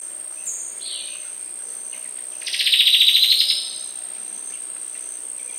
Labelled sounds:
Striped Woodcreeper (Xiphorhynchus obsoletus)
- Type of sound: song
- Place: Montsinéry-Tonnegrande, Rivière des Cascades, French Guiana
- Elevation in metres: 10
- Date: 2019-04-02 09:00